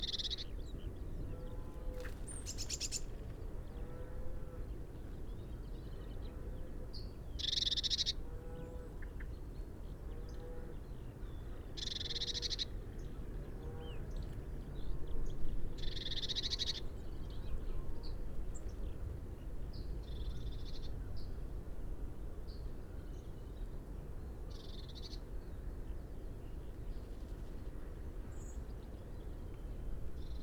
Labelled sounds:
Great Tit (Parus major)
- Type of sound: call
- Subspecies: newtoni
- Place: Ryedale District, (near Helperthorpe), North Yorkshire, England, United Kingdom
- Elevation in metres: 80
- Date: 2020-02-19 07:24